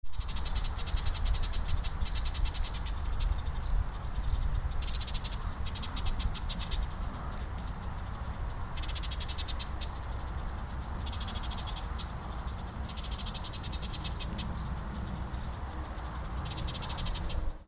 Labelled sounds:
Melodious Warbler (Hippolais polyglotta)
- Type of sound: alarm call
- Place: Les Terrettes, Thoiry, Ain, France
- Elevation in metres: 440
- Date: 2007-07-24
- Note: Pair alarming at breeding site